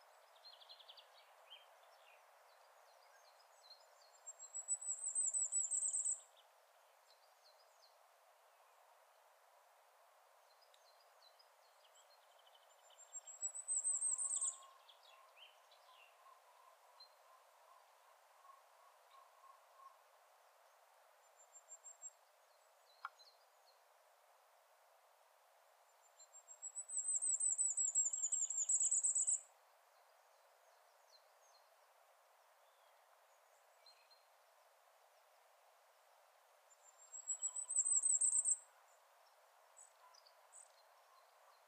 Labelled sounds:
Common Firecrest (Regulus ignicapilla)
- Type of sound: song